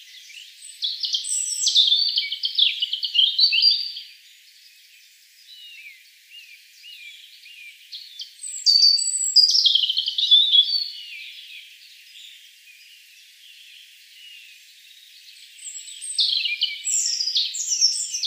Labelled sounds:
European Robin (Erithacus rubecula)
- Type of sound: song